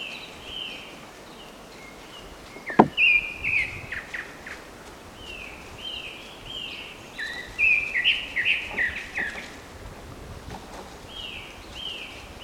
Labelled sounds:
Grey-backed Thrush (Turdus hortulorum)
- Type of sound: song